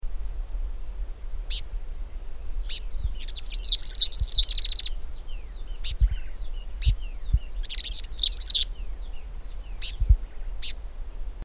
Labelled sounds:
Northern Double-collared Sunbird (Cinnyris reichenowi)
- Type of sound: call, song
- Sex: male
- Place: Ngo-Ketunjia, Northwest, Cameroon
- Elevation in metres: 2400
- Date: 2012-11-26 07:30
- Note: Call and song of a male, from shrub, open area with Pteridium and shrubs